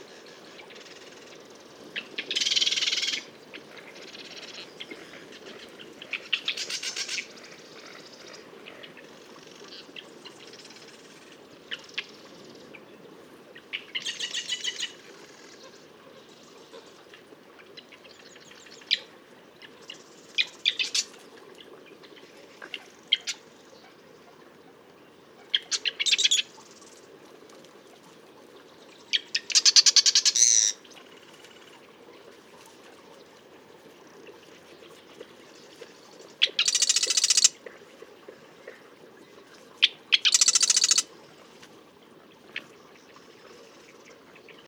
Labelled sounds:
Marsh Wren (Cistothorus palustris)